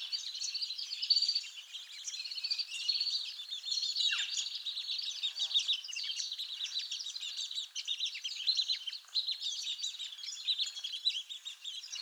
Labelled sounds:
Pygmy Nuthatch (Sitta pygmaea)
- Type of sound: call